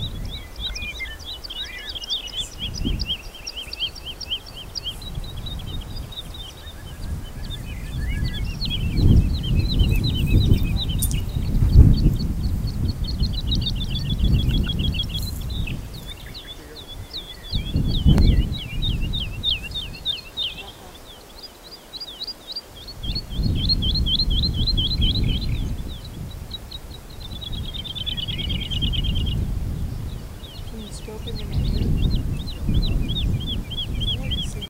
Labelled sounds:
Woodlark (Lullula arborea)
- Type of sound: song